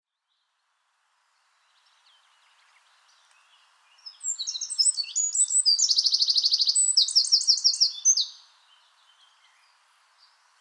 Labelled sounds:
Eurasian Wren (Troglodytes troglodytes)
- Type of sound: song
- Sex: male
- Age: adult
- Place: Östratorp, Baskemölla, Simrishamn Municipality, Skåne län, Sweden
- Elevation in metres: 70
- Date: 2024-04-17 10:00
- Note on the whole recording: SNR 51db (ISO/ITU), Audacity: highpass filter and normalizing